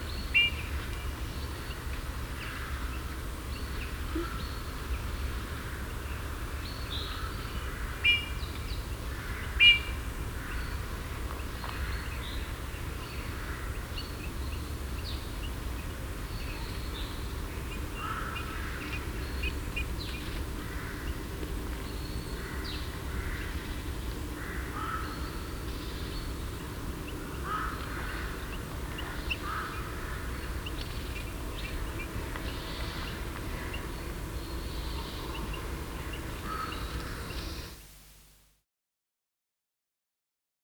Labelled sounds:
Eurasian Bullfinch (Pyrrhula pyrrhula)
- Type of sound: call